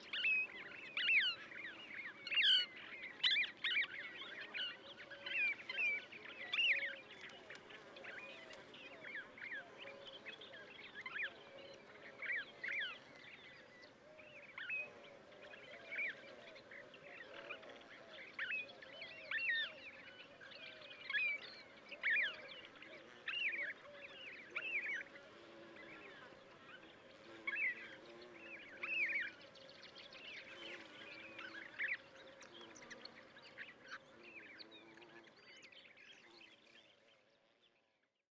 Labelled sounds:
Grey Hypocolius (Hypocolius ampelinus)
- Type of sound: call